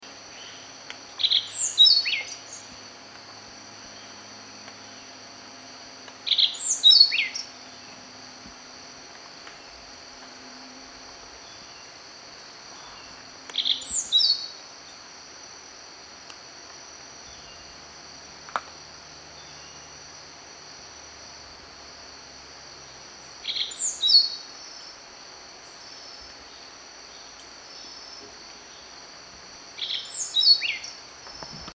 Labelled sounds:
Orange-billed Nightingale-Thrush (Catharus aurantiirostris)
- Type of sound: song
- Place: Wilson Botanical Garden, Las Cruces, Puntaneras, Costa Rica
- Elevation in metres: 1200
- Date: 2019-07-26 07:00